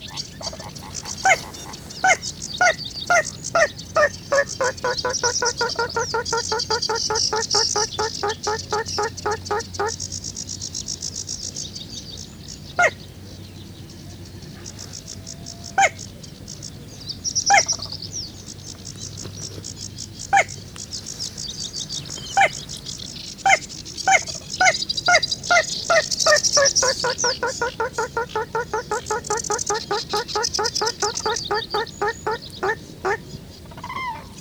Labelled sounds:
Little Crake (Zapornia parva)
- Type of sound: song
- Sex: male
- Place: Czarnocin, Gm. Stepnica, Woj. zachodniopomorskie, Poland
- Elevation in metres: 0
- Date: 2016-05-02 08:00